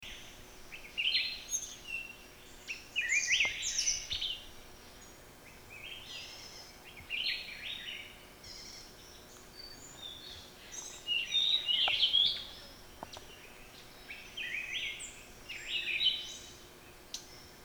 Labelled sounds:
Hainan Blue Flycatcher (Cyornis hainanus)
- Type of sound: call, song
- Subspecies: hainanus
- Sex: male
- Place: Sangkrous Preychheu Community Forest, Cambodia
- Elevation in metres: 60
- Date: 2010-11-13 07:55
- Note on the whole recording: seen